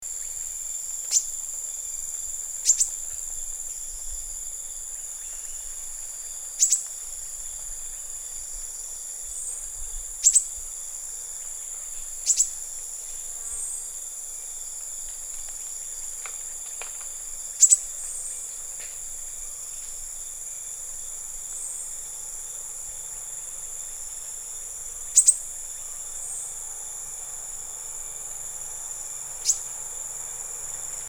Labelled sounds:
Yellow-breasted Flowerpecker (Prionochilus maculatus)
- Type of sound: call
- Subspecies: oblitus
- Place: Johor, Panti Forest Reserve, Bunker Trail, c.1km, Malaysia
- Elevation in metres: 30
- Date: 2012-12-03 07:30